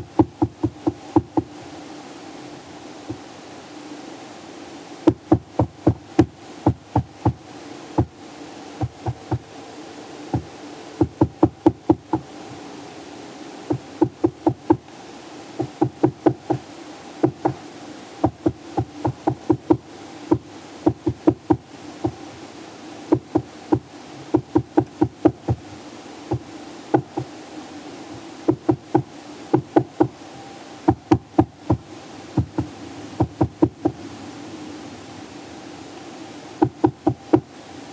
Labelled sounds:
Black Woodpecker (Dryocopus martius)
- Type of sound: drumming